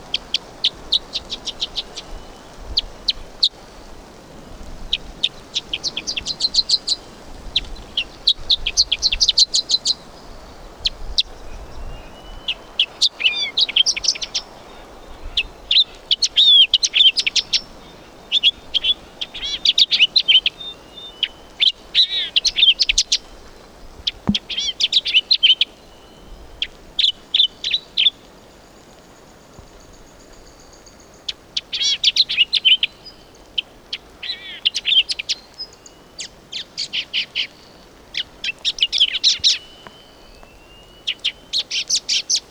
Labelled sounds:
Melodious Lark (Mirafra cheniana)